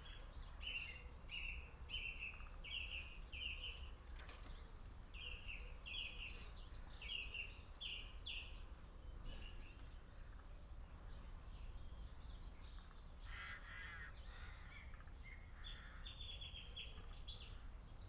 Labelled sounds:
Dunnock (Prunella modularis)